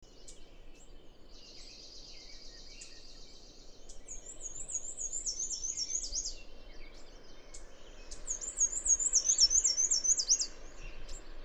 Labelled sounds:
Black-and-white Warbler (Mniotilta varia)
- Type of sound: song
- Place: Lac-Supérieur, Les Laurentides Regional County Municipality, Quebec, Canada
- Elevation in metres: 320
- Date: 2008-06-08